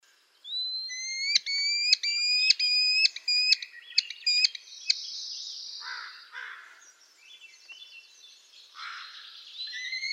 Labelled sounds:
Merlin (Falco columbarius)
- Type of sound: call
- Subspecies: suckleyi
- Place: Meziadin Lake Provincial Park, British Columbia, Canada
- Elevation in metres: 260
- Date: 2014-06-25 06:05
- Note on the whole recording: 7th recording of long series of a nesting pair; shorter calls certainly came from adults; calls that sounded like begging calls came from a bird that was not seen well but could fly and was adult sized (it is late June; could be fledged begging young); this recording: includes some interactions, but I regret I really don't know who was doing what, or why